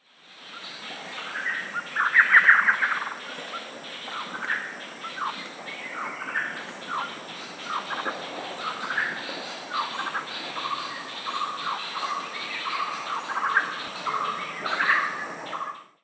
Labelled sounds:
Collared Babbler (Gampsorhynchus torquatus)
- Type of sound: call
- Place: Kaeng Krachan National Park, KM 26-29, Phetchaburi, Thailand
- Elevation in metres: 900
- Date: 2016-04-24 07:30